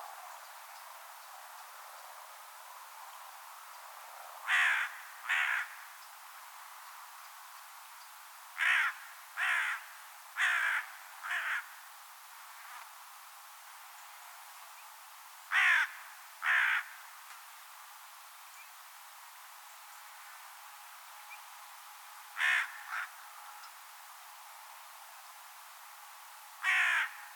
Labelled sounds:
Carrion Crow (Corvus corone)
- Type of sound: call